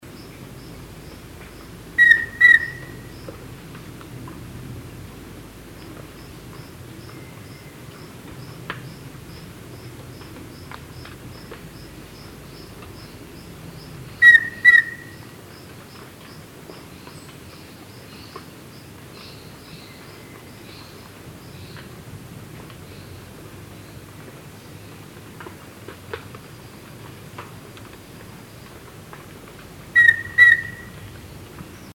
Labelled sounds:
Rufous-breasted Antthrush (Formicarius rufipectus)
- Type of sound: song
- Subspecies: carrikeri
- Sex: female
- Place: El Oro: Reserva Buenaventura 9 km WNW Piñas, Ecuador
- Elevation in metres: 900
- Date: 1990-09-25